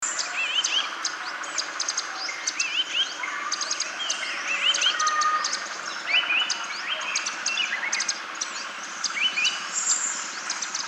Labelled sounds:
Yellow-browed Bulbul (Acritillas indica)
- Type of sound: call
- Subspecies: indica
- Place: Thattekad Bird Sanctuary--Urulanthanni, Idukki County, Kerala, India
- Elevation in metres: 60
- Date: 2016-02-03 08:50